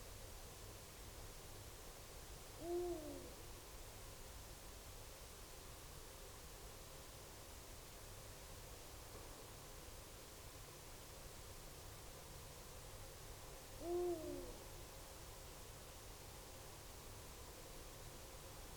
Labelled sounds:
Eurasian Eagle-Owl (Bubo bubo)
- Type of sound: song
- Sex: male
- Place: Tjele, Viborg Municipality, Central Denmark Region, Denmark
- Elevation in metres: 10
- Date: 2021-11-30 00:00